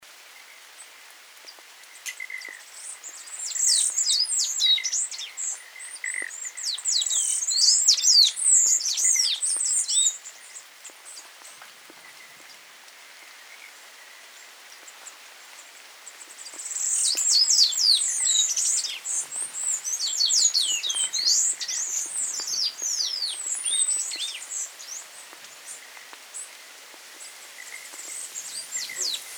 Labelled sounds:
Pale-naped Brushfinch (Atlapetes pallidinucha)
- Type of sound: call
- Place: Cerro Chinguela, Piura, Peru
- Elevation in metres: 3100
- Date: 2014-06-13 10:30
- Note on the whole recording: Group chatter in response to playback from a trio of birds <4m up in disturbed elfin forest at treeline. These birds responded very well to playback of XC183328